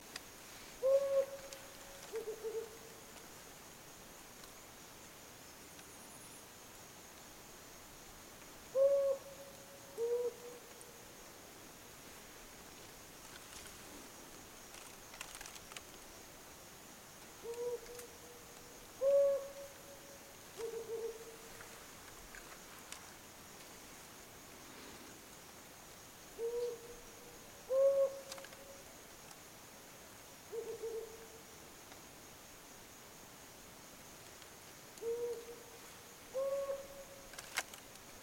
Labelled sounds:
Mottled Wood Owl (Strix ocellata)
- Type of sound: call, song
- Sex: female, male
- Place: Tansa. Palghar, Maharashtra, India
- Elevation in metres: 194
- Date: 2019-02-10 18:54
- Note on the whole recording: Duetting, presumably a pair